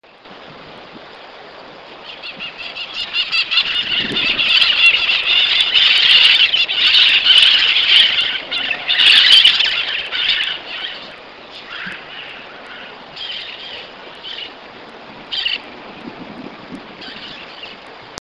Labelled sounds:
White-eyed Parakeet (Psittacara leucophthalmus)
- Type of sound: flight call
- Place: Itu, São Paulo, Brazil
- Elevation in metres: 600
- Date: 2009-09-25 09:10
- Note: Flock with 26 individuals